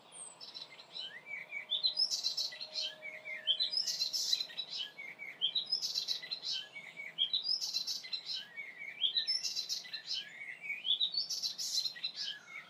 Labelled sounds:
Icterine Warbler (Hippolais icterina)
- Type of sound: song
- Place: Oder-Spree (near Storkow (Mark)), Brandenburg, Germany
- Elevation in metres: 40
- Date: 2021-06-14 06:13